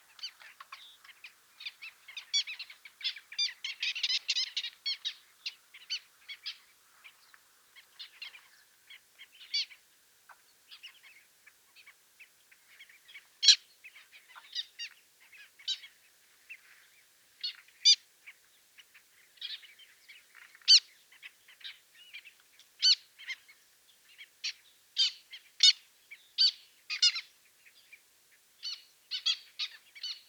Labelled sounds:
Saunders's Gull (Chroicocephalus saundersi)
- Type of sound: call
- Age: adult
- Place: Dongtan Nature Reserve, Chongming Island, Shanghai, China
- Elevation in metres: 0
- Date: 2024-03-20 07:14
- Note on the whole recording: 求偶鸣叫